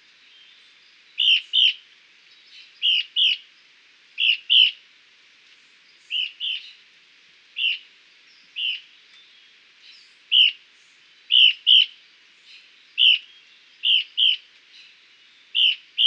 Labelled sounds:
Parker's Antbird (Cercomacroides parkeri)
- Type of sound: alarm call